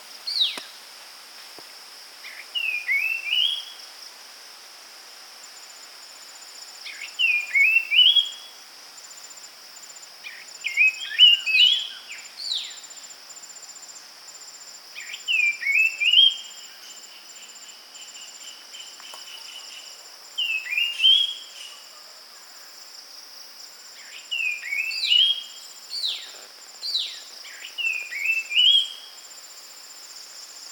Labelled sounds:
White-chested Babbler (Pellorneum rostratum)
- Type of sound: song
- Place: Riau Archipelago (coordinates not specific), Indonesia
- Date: 2019-09-04 06:21